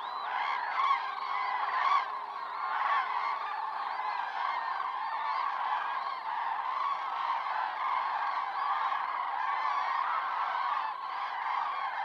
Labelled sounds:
Common Crane (Grus grus)